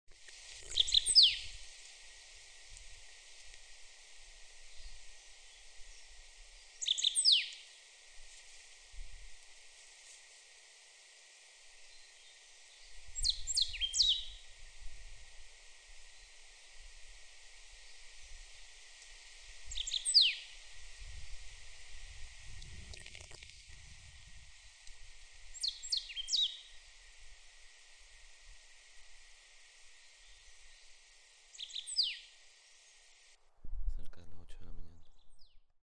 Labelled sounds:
Rusty Sparrow (Aimophila rufescens)
- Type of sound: call, song
- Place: Area Natural Protegida La Montañona, Chalatenango, El Salvador
- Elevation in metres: 1400
- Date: 2014-07-11 08:00
- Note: Amplified recording. Thanks to Oliver Komar for the identification. Recorded at Bosque Histórico La Montañona